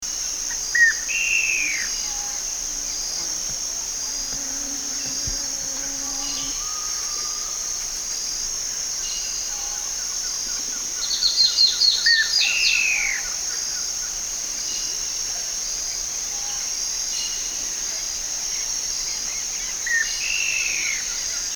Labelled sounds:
Riparian Antbird (Cercomacroides fuscicauda)
- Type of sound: song
- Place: Extrema, Bolivia
- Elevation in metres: 260
- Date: 2019-08-19 08:40
- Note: I got lost in all different Tody-Tyrant like songs, the bird was in an area with not much bamboo